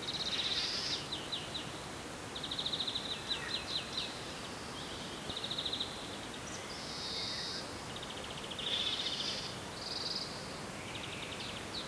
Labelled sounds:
European Greenfinch (Chloris chloris)